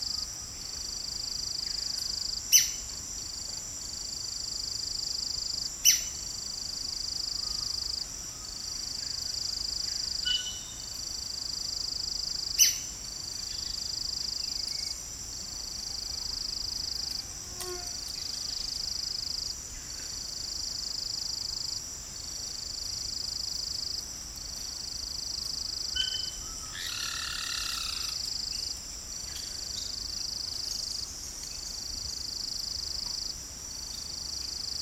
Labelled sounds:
White-crested Spadebill (Platyrinchus platyrhynchos)
- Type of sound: call